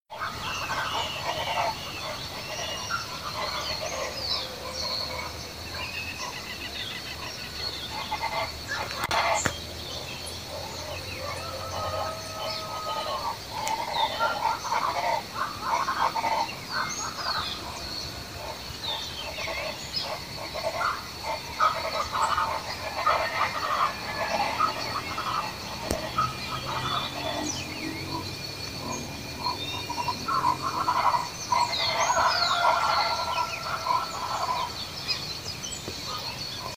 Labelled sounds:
Colombian Chachalaca (Ortalis columbiana)
- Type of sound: dawn song
- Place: Icononzo, Tolima, Colombia
- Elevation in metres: 1400
- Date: 2021-01-06 07:00
- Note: Bosque de galerías de una quebrada, dos grupos de aves cantaban